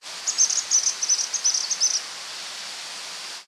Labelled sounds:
Torrent Tyrannulet (Serpophaga cinerea)